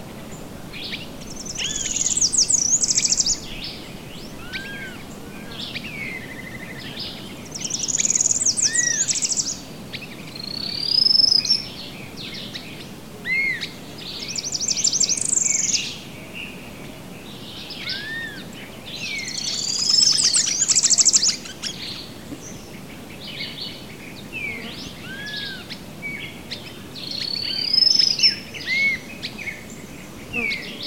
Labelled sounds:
Tropical Parula (Setophaga pitiayumi)
- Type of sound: song